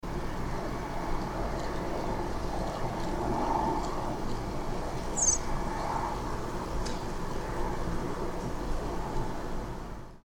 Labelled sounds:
Common Blackbird (Turdus merula)
- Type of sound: nocturnal flight call
- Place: Pihlajamäki, Helsinki, Uusimaa, Finland
- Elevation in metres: 40
- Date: 2022-10-19 04:29